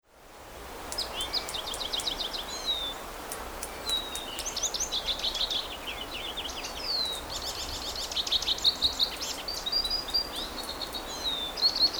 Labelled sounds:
Lesser Goldfinch (Spinus psaltria)
- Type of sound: song
- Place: Mount Diablo SP, California, United States
- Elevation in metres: 400
- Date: 2018-06-08 10:00
- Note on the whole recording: Lone, adult male singing within a buckeye in mostly grassland habitat